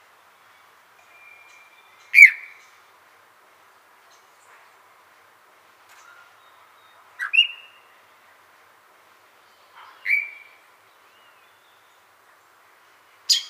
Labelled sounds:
Blue-and-white Mockingbird (Melanotis hypoleucus)
- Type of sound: call